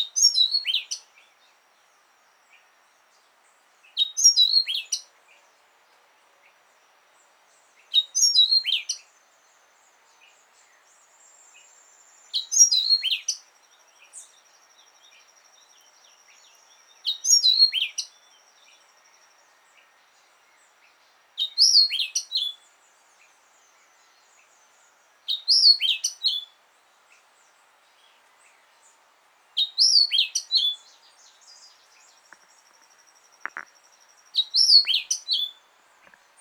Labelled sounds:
Orange-billed Nightingale-Thrush (Catharus aurantiirostris)
- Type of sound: song